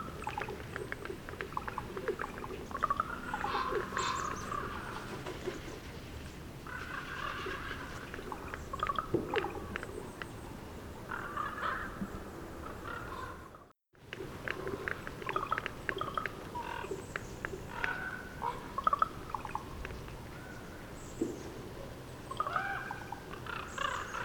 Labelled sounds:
Northern Raven (Corvus corax)
- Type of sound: call